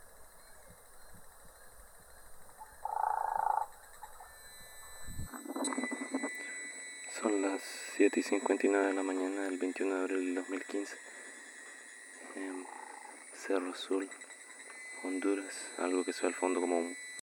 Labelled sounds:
Smoky-brown Woodpecker (Leuconotopicus fumigatus)
- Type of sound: drumming
- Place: Parque Nacional Cerro Azul Meámbar, Honduras
- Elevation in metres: 760
- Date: 2015-04-21 10:30
- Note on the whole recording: Drumming. Amplified recording